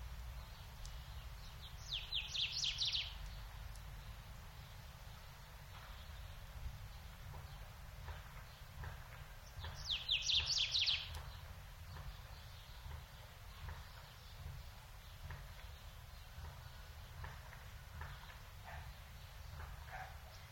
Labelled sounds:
House Bunting (Emberiza sahari)
- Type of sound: song